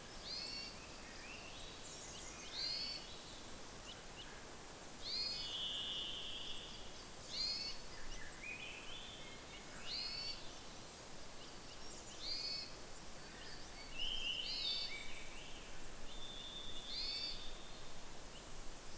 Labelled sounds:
Hermit Thrush (Catharus guttatus)
- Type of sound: call
- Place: House Island, Haida Gwaii, British Columbia, Canada
- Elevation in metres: 30
- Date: 2013-07-09 06:30
- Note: SM2, not modified